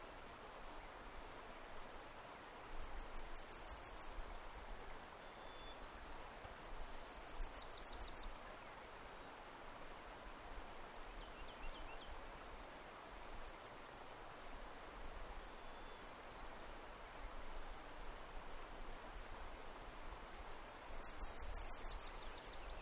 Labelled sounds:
Blackpoll Warbler (Setophaga striata)
- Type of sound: song